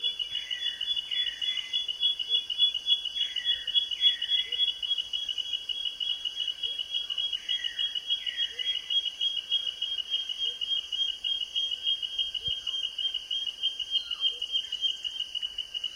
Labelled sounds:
Olive-green Camaroptera (Camaroptera chloronota)
- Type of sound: song
- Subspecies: kelsalli
- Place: Parc National d'Azagny, Ivory Coast
- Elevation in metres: 10
- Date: 2016-09-17 11:30
- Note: In secondary growth, not far from the edge of the forest